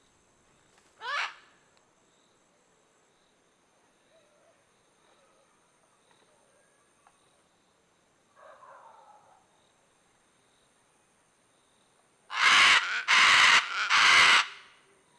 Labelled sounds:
Scarlet Macaw (Ara macao)
- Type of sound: call
- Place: Provincia de Puntarenas, Costa Rica
- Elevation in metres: 60
- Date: 2018-12-03 10:00
- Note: Unedited recording. ME66 + H5N